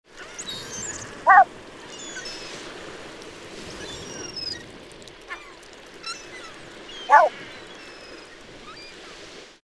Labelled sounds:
Great Black-backed Gull (Larus marinus)
- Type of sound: alarm call, flight call
- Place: Gmina Stegna (near Jantar), Nowy Dwór Gdański County, Pomeranian Voivodeship, Poland
- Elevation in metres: 0
- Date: 2015-09-20 10:00